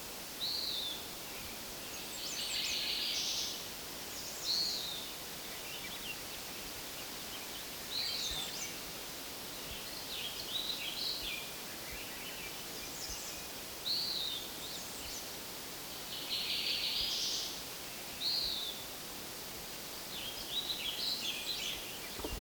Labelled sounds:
Western Wood Pewee (Contopus sordidulus)
- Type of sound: song